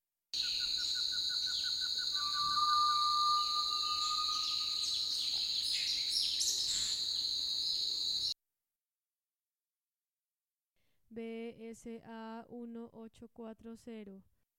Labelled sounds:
Cinereous Tinamou (Crypturellus cinereus)
- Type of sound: song
- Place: PNN Chiribiquete, Solano, Caquetá, Colombia
- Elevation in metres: 350
- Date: 2000-01-01